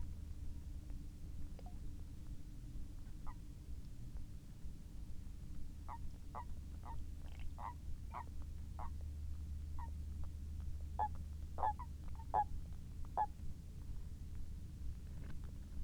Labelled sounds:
Common Toad (Bufo bufo)
- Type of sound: advertisement call